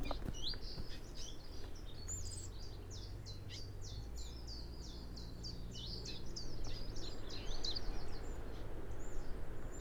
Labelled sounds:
Willow Warbler (Phylloscopus trochilus)
- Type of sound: call
- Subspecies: trochilus
- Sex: male
- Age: adult
- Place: Ryedale District (near West Lutton), North Yorkshire, England, United Kingdom
- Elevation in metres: 100
- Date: 2022-04-13 08:43